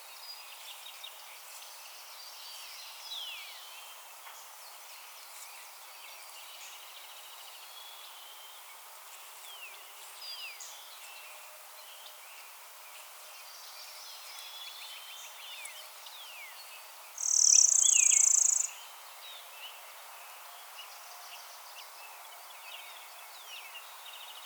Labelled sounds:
Blue-winged Warbler (Vermivora cyanoptera)
- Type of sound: song